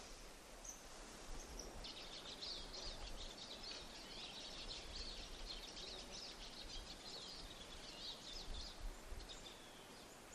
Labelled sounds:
Pine Siskin (Spinus pinus)
- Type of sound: call, song
- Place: Saint-Joachim, La Côte-de-Beaupré Regional County Municipality, Quebec, Canada
- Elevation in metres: 10
- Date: 2014-03-06 13:00